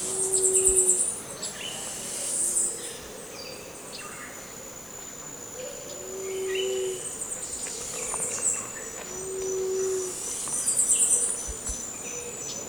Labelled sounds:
Key West Quail-Dove (Geotrygon chrysia)
- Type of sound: song
- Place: Susua State Forest, Puerto Rico
- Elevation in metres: 265
- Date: 2009-04-01 18:30